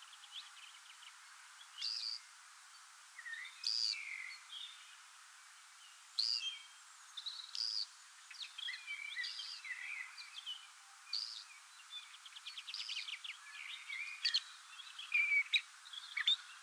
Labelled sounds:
Great Grey Shrike (Lanius excubitor)